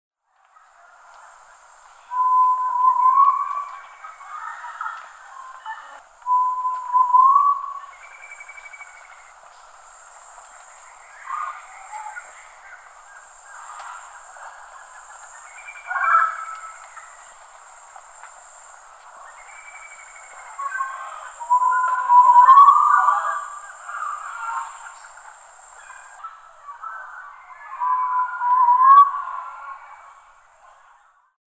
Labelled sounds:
Red-legged Tinamou (Crypturellus erythropus)
- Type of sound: song
- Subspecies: erythropus
- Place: Lower Rio Caura area, Bolivar, Venezuela
- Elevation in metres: 50
- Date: 1997-03-25 16:00
- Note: ID certainty 90%. (Archiv. tape 57 side B track 48 seq. A)